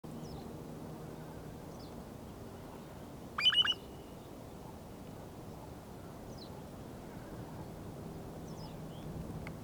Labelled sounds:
Terek Sandpiper (Xenus cinereus)
- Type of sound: call
- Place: Kilemarskiy Rayon, Mari El Republic, Russian Federation
- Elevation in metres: 90
- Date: 2019-04-04 16:30